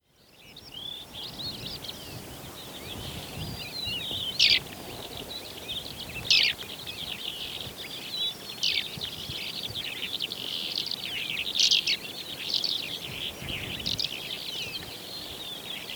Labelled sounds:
Mediterranean Short-toed Lark (Alaudala rufescens)
- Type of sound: call, flight call
- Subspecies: apetzii
- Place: Bajo Cinca/Baix Cinca (near Ballobar), Huesca, Aragón, Spain
- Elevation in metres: 260
- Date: 2021-03-13 09:30